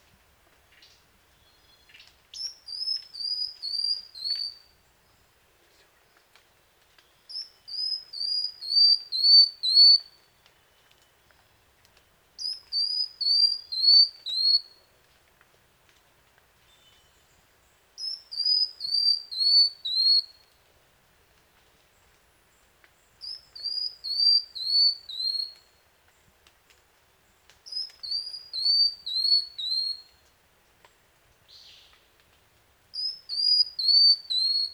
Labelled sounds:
Dusky Leaftosser (Sclerurus obscurior)